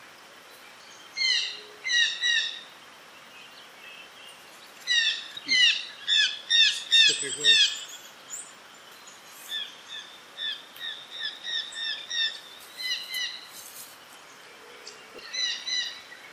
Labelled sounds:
Golden-capped Parakeet (Aratinga auricapillus)
- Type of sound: flight call, song
- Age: adult
- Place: Itauçu, Fazenda Serrinha-Goiás, Brazil
- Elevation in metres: 850
- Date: 2022-07-07 7:41